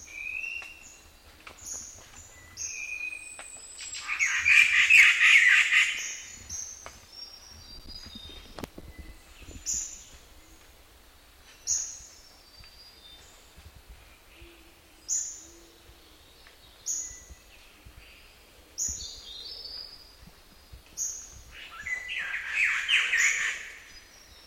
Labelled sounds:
Malia (Malia grata)
- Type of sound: call